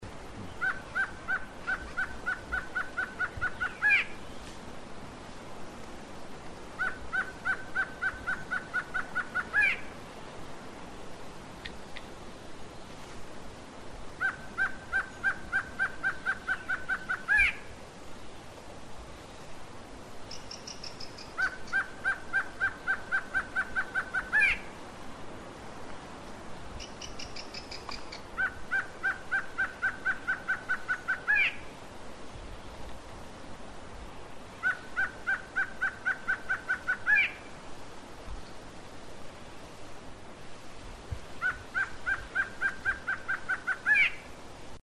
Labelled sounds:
Black-crowned Antshrike (Thamnophilus atrinucha)
- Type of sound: song
- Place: Quebrada Faical, Tumbes National Reserve, Peru
- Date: 2004-11-30 10:00